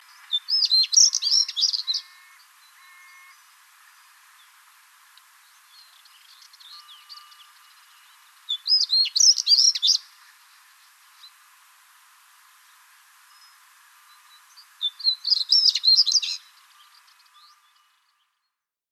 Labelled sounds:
European Stonechat (Saxicola rubicola)
- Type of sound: song
- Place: Cabras, Provincia di Oristano, Sardegna, Italy
- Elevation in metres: 0
- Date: 2017-05-14 07:30